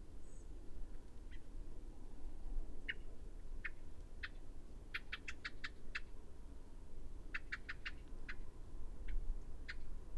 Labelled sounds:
Common Blackbird (Turdus merula)
- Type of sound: call